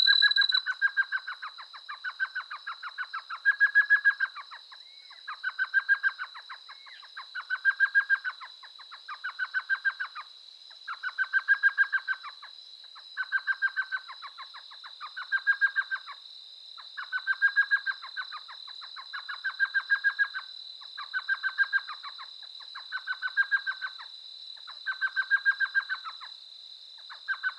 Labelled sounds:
Elf Owl (Micrathene whitneyi)